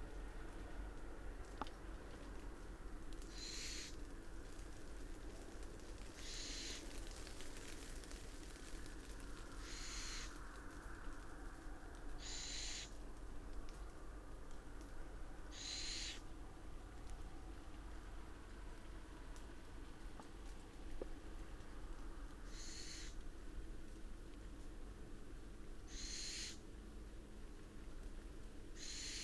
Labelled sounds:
Little Owl (Athene noctua)
- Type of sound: call